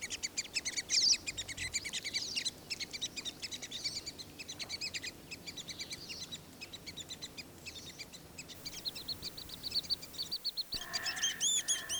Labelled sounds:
Pygmy Nuthatch (Sitta pygmaea)
- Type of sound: call, hatchling or nestling
- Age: adult, nestling
- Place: Lake Okanagan Resort, British Columbia, Canada
- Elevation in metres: 420
- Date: 1992-06-02 08:00
- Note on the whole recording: Adult feeding the young. Stereo recording with two Sennheisers. Analog cassette recording